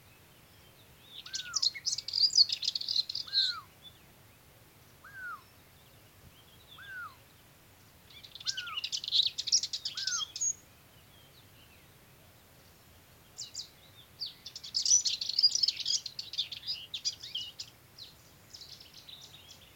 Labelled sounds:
Subalpine Warbler (Sylvia cantillans)
- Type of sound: song
- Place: Vermiosa, Figueira de Castelo Rodrigo, Guarda, Portugal
- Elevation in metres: 600
- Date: 2019-04-02 07:00